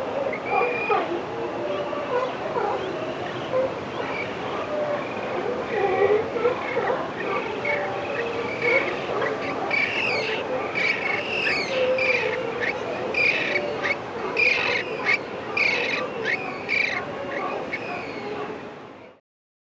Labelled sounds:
Cassin's Auklet (Ptychoramphus aleuticus)
- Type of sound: song